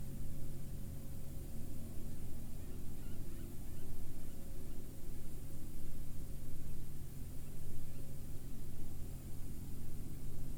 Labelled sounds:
Bar-tailed Godwit (Limosa lapponica)
- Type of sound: call, flight call, nocturnal flight call
- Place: Flamborough, East Riding of Yorkshire, England, United Kingdom
- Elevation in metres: 50
- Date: 2021-03-21 22:50